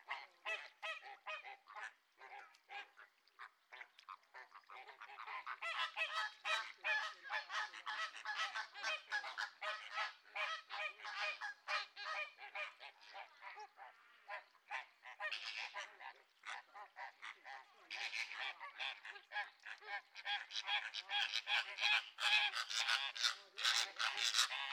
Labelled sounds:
American Flamingo (Phoenicopterus ruber)
- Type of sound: call